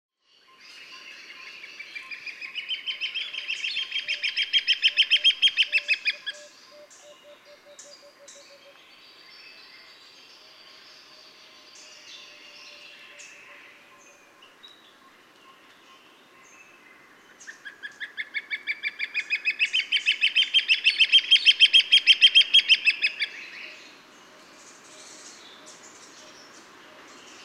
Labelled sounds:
Crowned Hornbill (Lophoceros alboterminatus)
- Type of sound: call
- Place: Mbulo forest, North-western province, Zambia
- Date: 2019-09-27 07:30